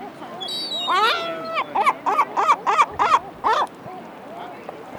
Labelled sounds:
Lesser Black-backed Gull (Larus fuscus)
- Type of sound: call, song
- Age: adult
- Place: Reykjavík, Capital Region, Iceland
- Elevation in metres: 40
- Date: 2018-08-17 07:30